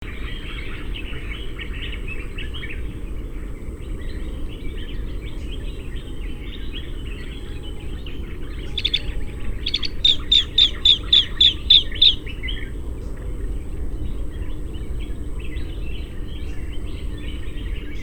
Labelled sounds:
Asian Green Bee-eater (Merops orientalis)
- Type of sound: call
- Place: Pilerne, Goa, India
- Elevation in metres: 50
- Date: 2013-11-20 07:00